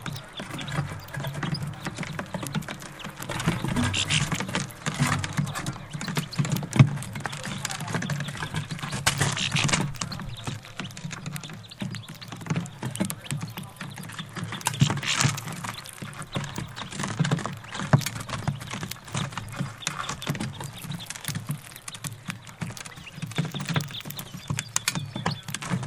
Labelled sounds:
European Goldfinch (Carduelis carduelis)